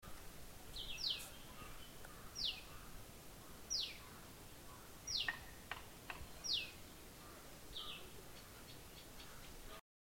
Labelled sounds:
Common Tailorbird (Orthotomus sutorius)
- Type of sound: call
- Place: Dehradun, Dehradun, Uttarakhand, India
- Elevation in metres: 600
- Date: 2013-01-10 11:00